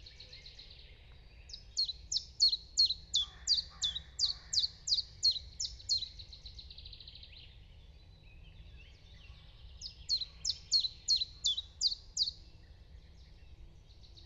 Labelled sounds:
Common Chiffchaff (Phylloscopus collybita)
- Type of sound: song